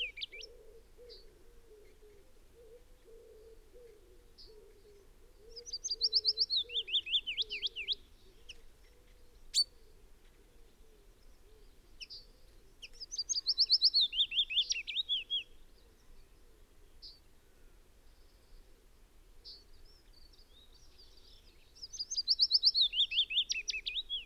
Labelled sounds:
Willow Warbler (Phylloscopus trochilus)
- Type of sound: song